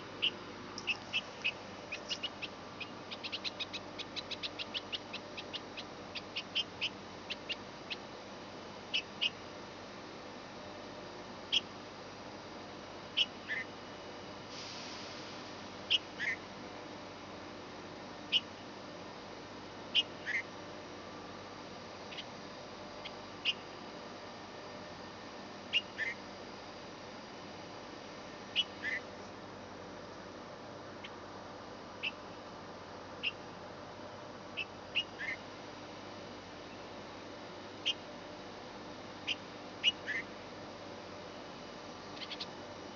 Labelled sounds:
Red-vented Bulbul (Pycnonotus cafer)